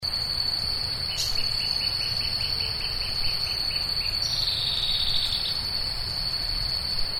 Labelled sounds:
Lesser Woodcreeper (Xiphorhynchus fuscus)
- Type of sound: song
- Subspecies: fuscus
- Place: Reserva Yasi Yatere (area PP Mocona), El Soberbio, Guarani, Misiones, Argentina
- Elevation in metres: 150
- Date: 2012-12-27 08:00